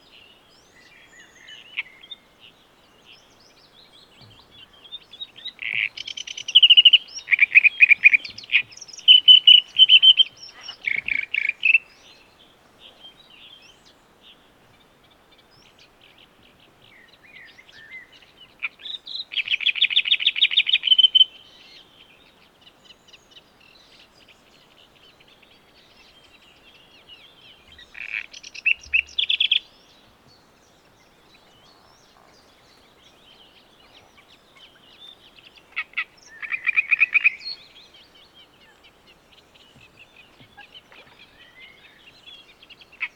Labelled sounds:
Great Reed Warbler (Acrocephalus arundinaceus)
- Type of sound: song